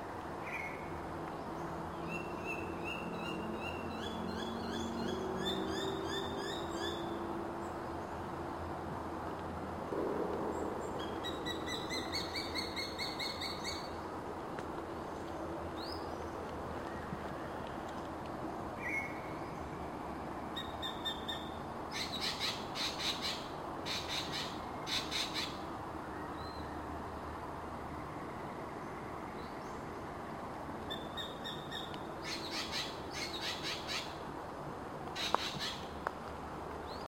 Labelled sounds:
Spangled Drongo (Dicrurus bracteatus)
- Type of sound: call
- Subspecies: bracteatus
- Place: Tweed Heads South, New South Wales, Australia
- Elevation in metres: 0
- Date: 2015-07-01 08:00
- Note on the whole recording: A bird calling from a forest